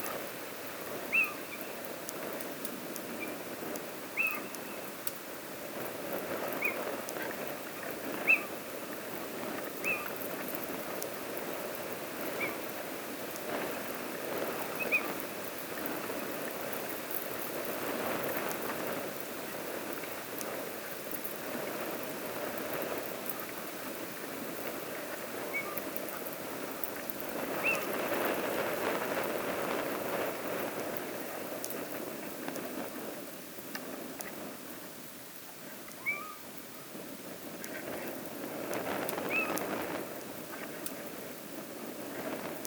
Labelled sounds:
Little Owl (Athene noctua)